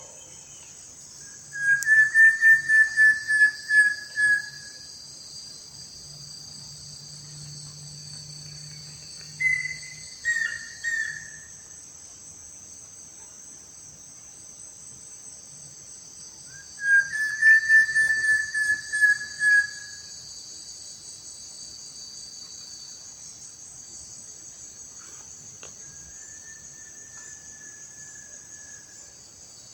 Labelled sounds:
Streak-chested Antpitta (Hylopezus perspicillatus)
- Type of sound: song
- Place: Pipeline Road, Soberania National Park, Panama
- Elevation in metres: 70
- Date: 2020-07-16 08:05
- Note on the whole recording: Mantled Howler Monkeys were calling in the background